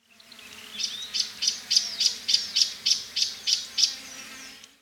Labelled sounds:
Brown-headed Honeyeater (Melithreptus brevirostris)
- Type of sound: call
- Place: Wyperfeld National Park (near Yaapeet), Victoria, Australia
- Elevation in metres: 80
- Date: 2014-10-11 07:30